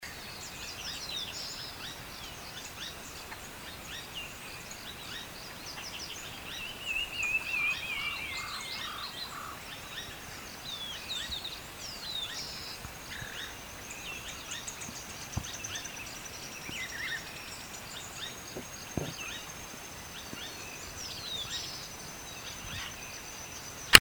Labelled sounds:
Azara's Spinetail (Synallaxis azarae)
- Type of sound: song
- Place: San Luis de Gaceno_Cuchilla de San Agustin, Colombia
- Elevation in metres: 1200